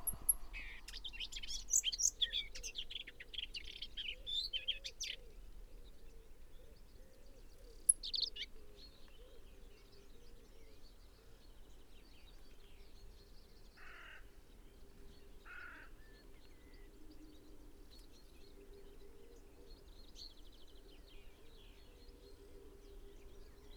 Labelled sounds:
Lesser Whitethroat (Curruca curruca)
- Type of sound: song
- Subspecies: curruca
- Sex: male
- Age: adult
- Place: Ryedale District (near Helperthorpe), North Yorkshire, England, United Kingdom
- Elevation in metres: 80
- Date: 2022-05-04 07:10